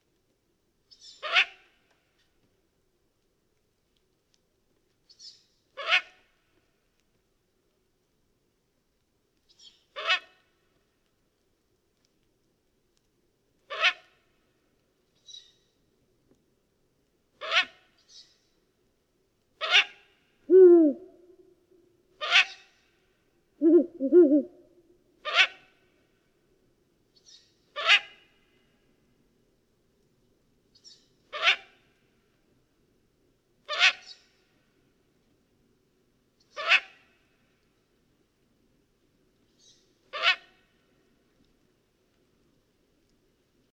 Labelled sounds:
Ural Owl (Strix uralensis)